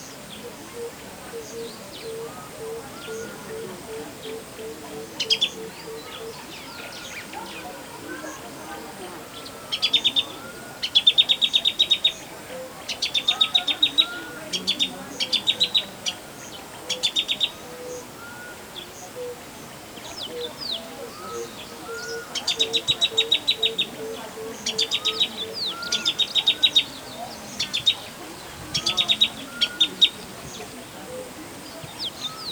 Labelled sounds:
Marico Sunbird (Cinnyris mariquensis)
- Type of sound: call